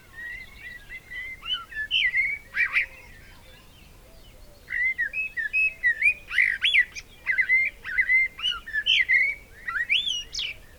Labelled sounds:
Common Blackbird (Turdus merula)